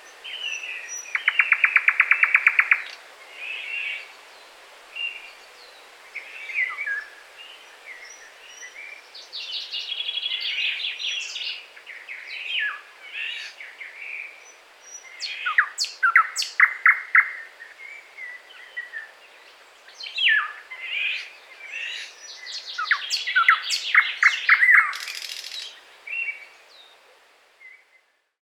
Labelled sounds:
Thrush Nightingale (Luscinia luscinia)
- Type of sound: song